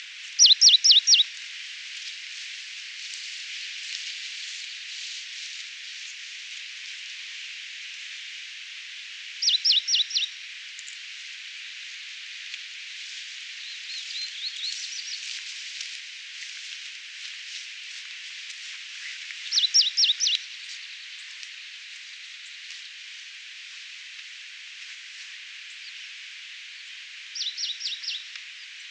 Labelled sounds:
Dusky Warbler (Phylloscopus fuscatus)
- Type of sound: song
- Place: Baikal Ringing Station, Tankhoy, Irkutsk, Russian Federation
- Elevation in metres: 440
- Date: 2018-06-10 06:04
- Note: Volume increase and high pass and low aggressive pass using Audacity